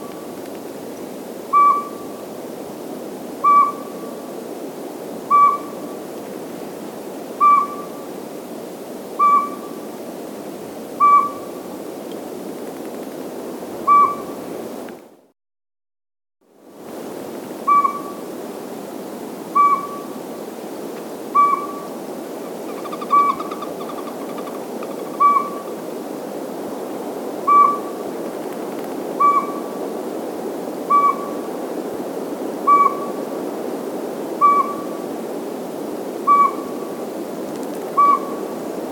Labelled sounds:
Northern Pygmy Owl (Glaucidium californicum)